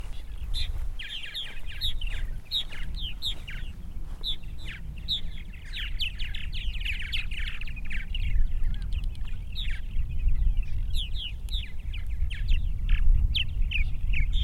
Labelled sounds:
Purple Martin (Progne subis)
- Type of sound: call
- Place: Prime Hook, DE, United States
- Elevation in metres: 0
- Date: 2021-04-06 09:00